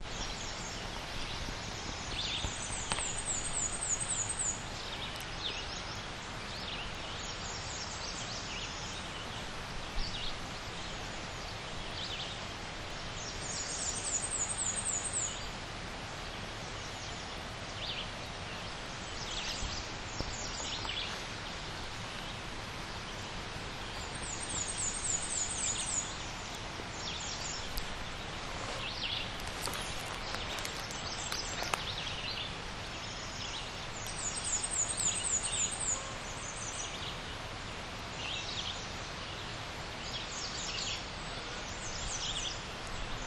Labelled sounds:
Black-and-white Warbler (Mniotilta varia)
- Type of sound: song
- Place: Ten Mile River Scout Reservation, Narrowsburg, Tusten, New York, United States
- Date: 2011-05-21 7:35
- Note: Same bird as previous recording